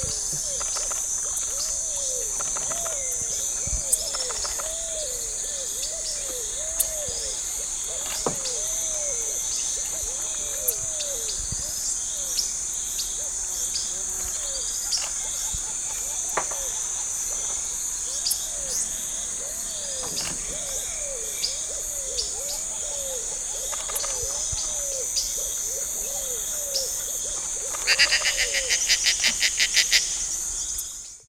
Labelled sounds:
Snail Kite (Rostrhamus sociabilis)
- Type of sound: Call?